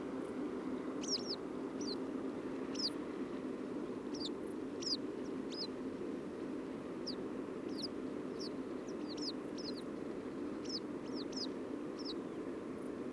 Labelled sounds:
Western Yellow Wagtail (Motacilla flava)
- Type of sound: call
- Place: Rødbyhavn, Denmark
- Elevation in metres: 0
- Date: 2010-09-12 19:22